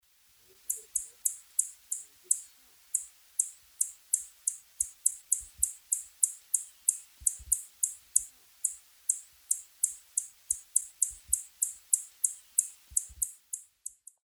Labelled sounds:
Chestnut-breasted Coronet (Boissonneaua matthewsii)
- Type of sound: call
- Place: Napo: Sierra Azul, Ecuador
- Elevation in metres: 2200